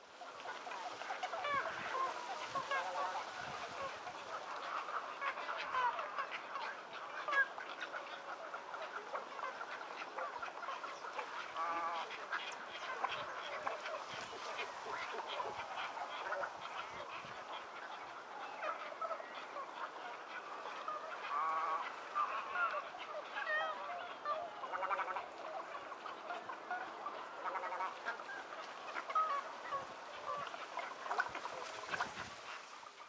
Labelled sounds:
Reed Cormorant (Microcarbo africanus)
- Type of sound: call
- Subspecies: africanus
- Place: Parc forestier de Hann, Dakar, Senegal
- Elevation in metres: 10
- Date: 2016-05-16 14:30
- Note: Syn. Long-tailed Cormorant. Several birds calling in the colony (probably only adults, most of which are nest-building